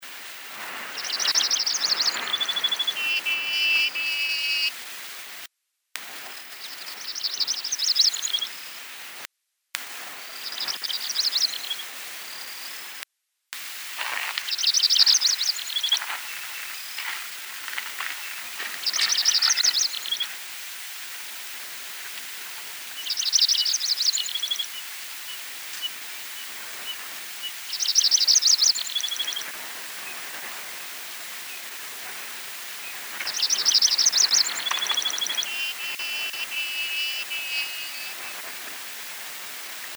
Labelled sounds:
Ochre-breasted Pipit (Anthus nattereri)
- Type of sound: song
- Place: Parque Nacional da Serra da Canastra, São Roque de Minas, Minas Gerais, Brazil
- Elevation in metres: 1300
- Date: 1998-10-22 09:10
- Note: in a recently burnt area, with very short grass - two or three birds making occasional display flights, to a height of about 40m - the final 'churring' notes are given as the bird glides down to the ground